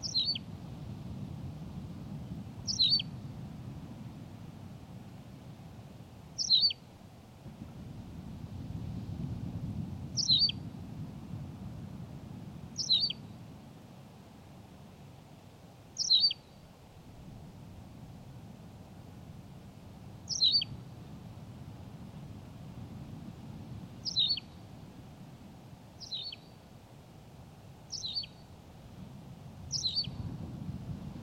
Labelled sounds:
Tawny Pipit (Anthus campestris)
- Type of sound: song